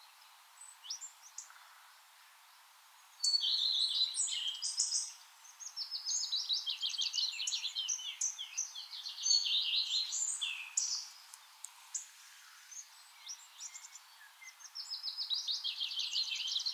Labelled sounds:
Common Redstart (Phoenicurus phoenicurus)